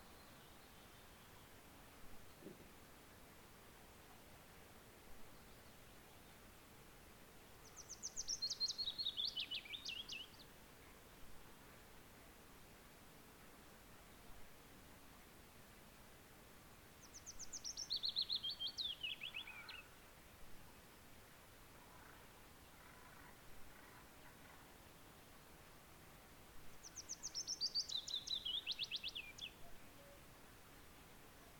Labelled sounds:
Willow Warbler (Phylloscopus trochilus)
- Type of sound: song